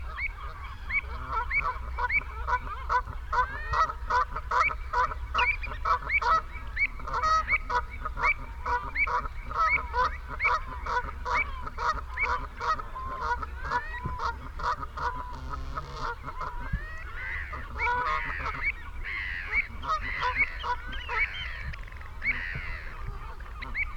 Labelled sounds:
Pied Avocet (Recurvirostra avosetta)
- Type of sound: call